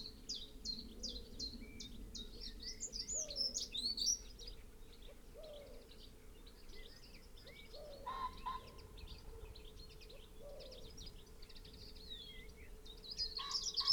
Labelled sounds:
Dunnock (Prunella modularis)
- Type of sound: song